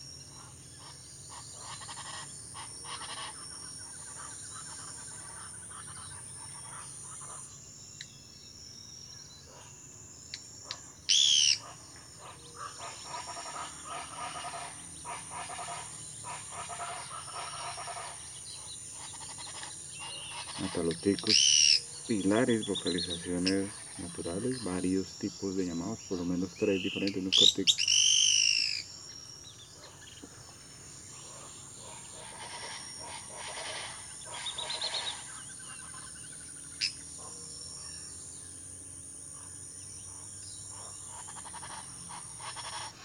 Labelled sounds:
Pale-eyed Pygmy Tyrant (Atalotriccus pilaris)
- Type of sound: song